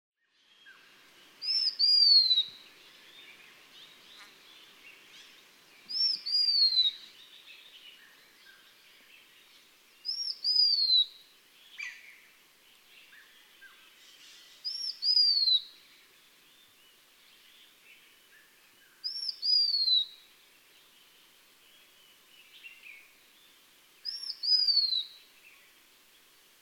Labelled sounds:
Blue-winged Minla (Actinodura cyanouroptera)